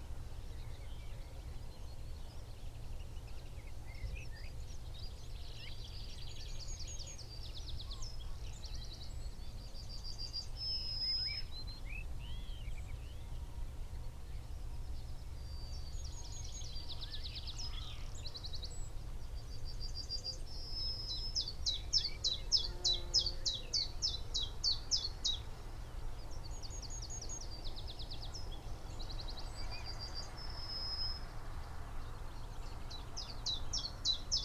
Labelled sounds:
Common Chiffchaff (Phylloscopus collybita)